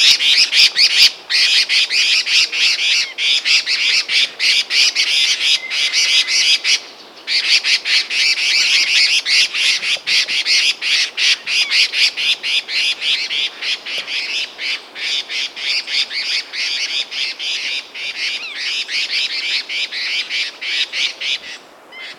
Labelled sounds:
Steere's Liocichla (Liocichla steerii)
- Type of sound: call